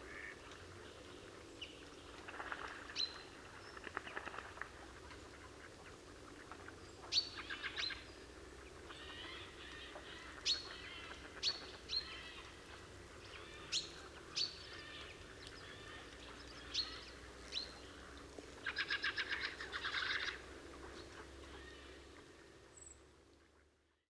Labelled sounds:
Fieldfare (Turdus pilaris)